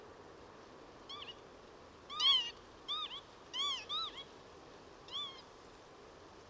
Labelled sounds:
Northern Lapwing (Vanellus vanellus)
- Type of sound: nocturnal flight call
- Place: Helgoland, Germany
- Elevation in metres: 10
- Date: 2021-11-15 05:00